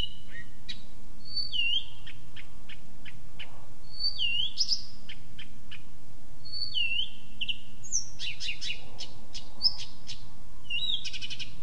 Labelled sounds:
Blyth's Reed Warbler (Acrocephalus dumetorum)
- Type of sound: song